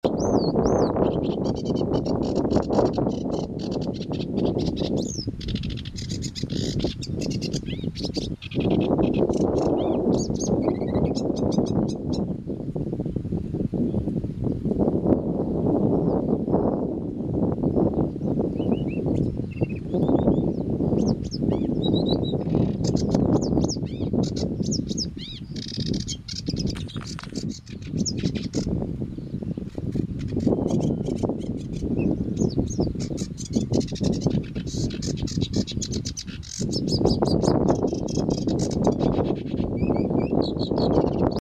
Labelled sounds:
Sedge Warbler (Acrocephalus schoenobaenus)
- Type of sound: song
- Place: Toky, Pidvolochys'kyi district, Ternopil's'ka oblast, Ukraine
- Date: 2017-05-02 12:41